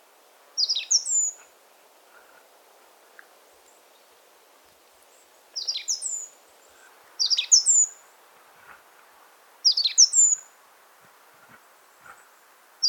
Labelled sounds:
African Blue Tit (Cyanistes teneriffae)
- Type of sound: call